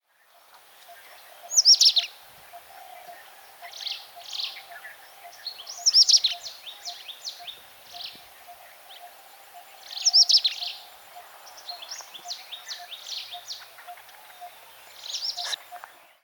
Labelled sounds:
Indian Robin (Copsychus fulicatus)
- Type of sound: call
- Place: Agali, Palakkad, Kerala, India
- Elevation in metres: 550
- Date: 2018-02-23 07:30